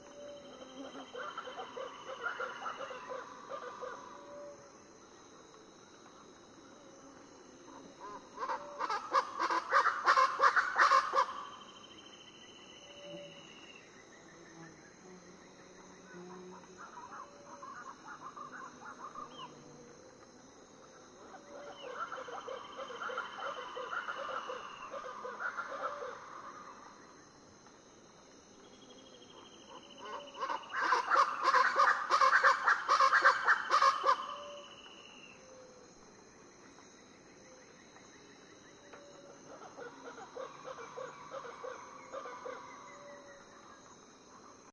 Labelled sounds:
Little Chachalaca (Ortalis motmot)
- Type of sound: song